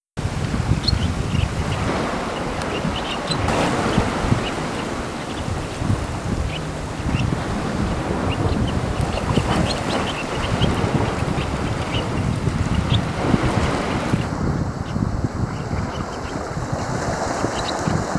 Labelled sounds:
Purple Sandpiper (Calidris maritima)
- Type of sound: call, song
- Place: Eastern Point, Gloucester, MA, United States
- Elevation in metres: 0
- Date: 2019-01-15 13:30
- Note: I cut some parts from the recording where only the waves could be heard